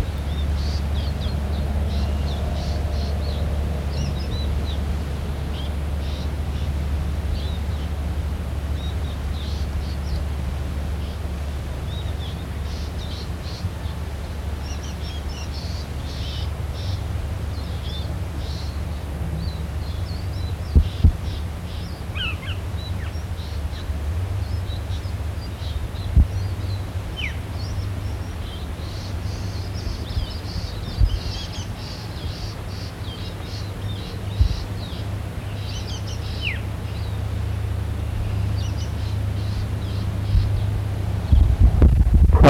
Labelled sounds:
Olive-colored White-eye (Zosterops oleagineus)